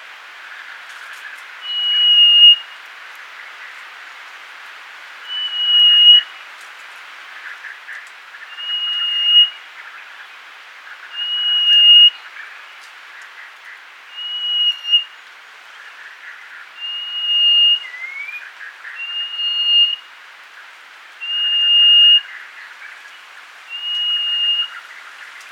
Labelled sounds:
Winifred's Warbler (Scepomycter winifredae)